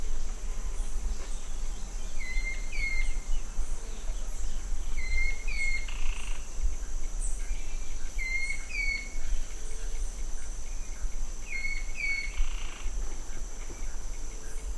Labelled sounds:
Eastern Woodhaunter (Automolus subulatus)
- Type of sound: song
- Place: Shaime cutoff road, Zamora-Chinchipe, Ecuador
- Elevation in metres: 950
- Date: 2014-02-06 09:00